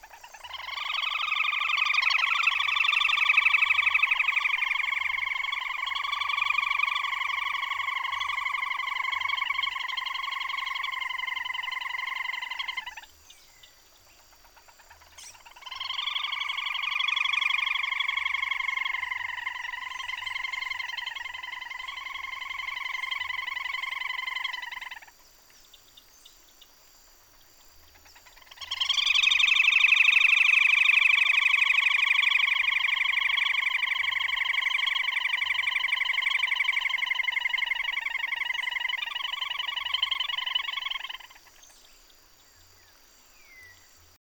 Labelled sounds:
Black-banded Crake (Laterallus fasciatus)
- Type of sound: song